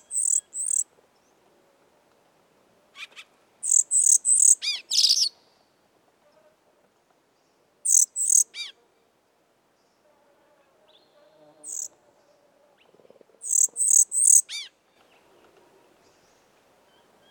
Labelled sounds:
Fiscal Flycatcher (Melaenornis silens)
- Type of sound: song